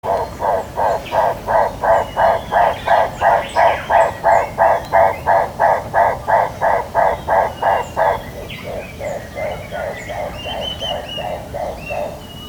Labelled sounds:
Knysna Turaco (Tauraco corythaix)
- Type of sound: call, song
- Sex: male
- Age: adult
- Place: Dududu (near Emahlathini), Ugu District Municipality, KwaZulu-Natal, South Africa
- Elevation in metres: 240
- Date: 2023-01-21 06:30